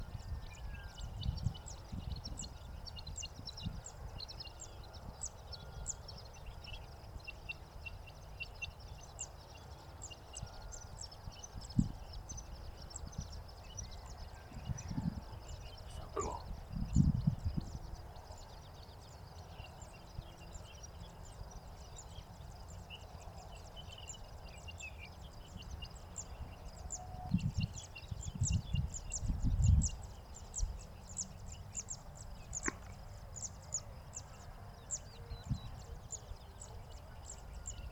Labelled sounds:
Harlequin Quail (Coturnix delegorguei)
- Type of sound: call
- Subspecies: arabica
- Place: Al Husayni, Sabyaa, Jazan, Saudi Arabia
- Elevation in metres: 60
- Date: 2020-07-24 06:30